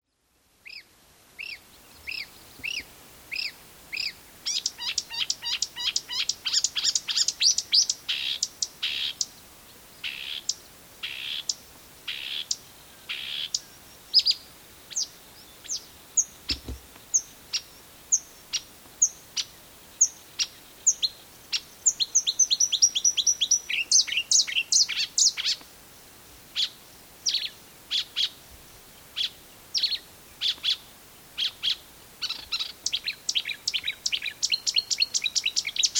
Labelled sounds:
Marsh Warbler (Acrocephalus palustris)
- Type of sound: song
- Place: Botkyrka, Stockholms län, Sweden
- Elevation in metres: 10
- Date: 2014-06-16 00:40